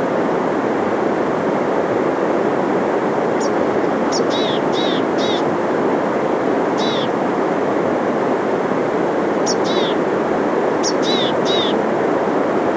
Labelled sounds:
Grey-headed Chickadee (Poecile cinctus)
- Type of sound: call